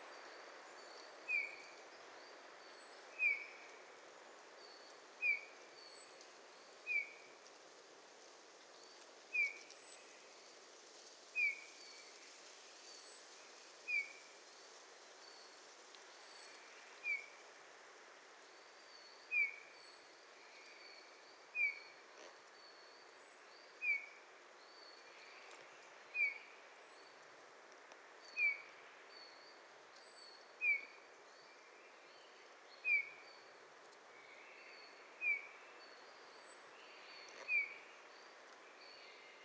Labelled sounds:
Eurasian Bullfinch (Pyrrhula pyrrhula)